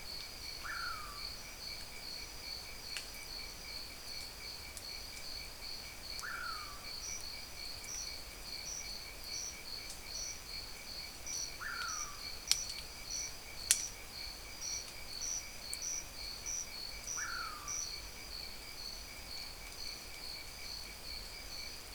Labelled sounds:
Ocellated Poorwill (Nyctiphrynus ocellatus)
- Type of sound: song